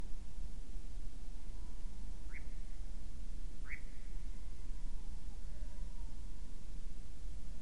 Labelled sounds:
European Nightjar (Caprimulgus europaeus)
- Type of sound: flight call
- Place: Bishops Wood, near Chipnall, Shropshire/Staffordshire, England, United Kingdom
- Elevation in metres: 140
- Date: 2020-06-03 22:30